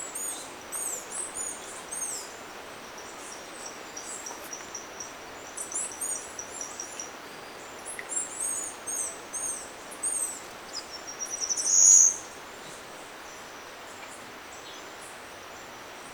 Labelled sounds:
Glistening-green Tanager (Chlorochrysa phoenicotis)
- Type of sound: song